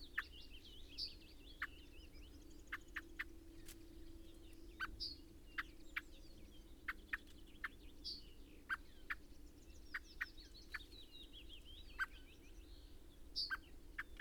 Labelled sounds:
Common Blackbird (Turdus merula)
- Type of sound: call